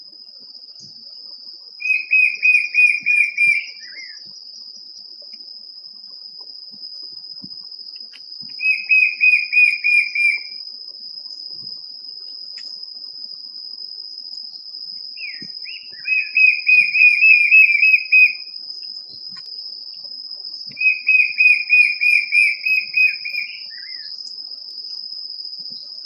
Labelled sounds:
White-shouldered Fire-eye (Pyriglena leucoptera)
- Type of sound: song
- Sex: female, male
- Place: Anhembi, São Paulo, Brazil
- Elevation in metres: 550
- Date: 2019-05-12 08:30